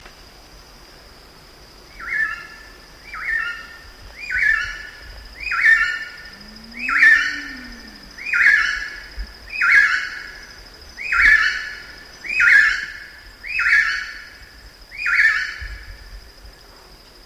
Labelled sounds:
Black-faced Friarbird (Philemon moluccensis)
- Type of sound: song
- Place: Buru; Barat Mada area, Indonesia
- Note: Previously published on AVoCet as AV4275. Certainty: not specifically indicated; recordist normally sees birds recorded and indicates if any question; similar to XC 42295. ID determined by: 100%. GPS: Threatened Birds of Asia